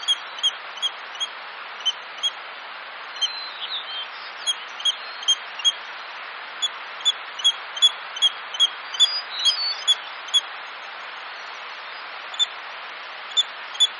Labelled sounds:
Spotted Sandpiper (Actitis macularius)
- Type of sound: alarm call